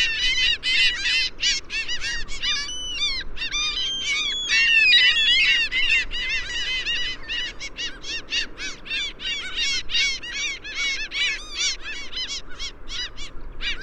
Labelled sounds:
Common Gull (Larus canus)